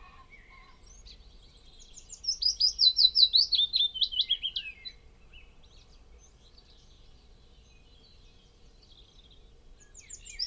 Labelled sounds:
Willow Warbler (Phylloscopus trochilus)
- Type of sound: song